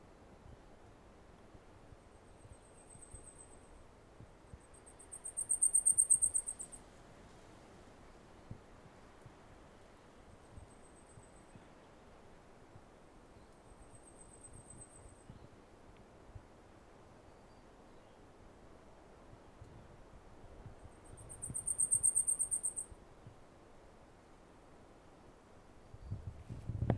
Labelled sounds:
Blackpoll Warbler (Setophaga striata)
- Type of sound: song
- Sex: male
- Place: Seal Island, Yarmouth County, Nova Scotia, Canada
- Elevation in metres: 10
- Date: 2016-06-15 09:22
- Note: Recorded on Seal Island. Unbanded male #44. Zoom H2n